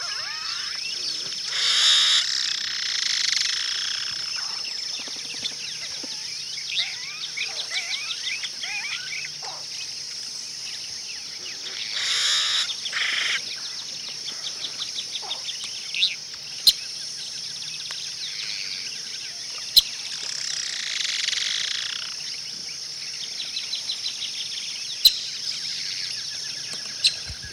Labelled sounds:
Oriole Blackbird (Gymnomystax mexicanus)
- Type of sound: song
- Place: Canoabo area, Carabobo 200 -, Venezuela
- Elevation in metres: 300
- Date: 2002-08-10 06:00